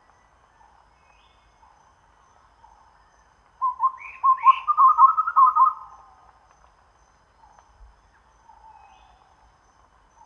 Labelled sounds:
Chestnut-rumped Babbler (Stachyris maculata)
- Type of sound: song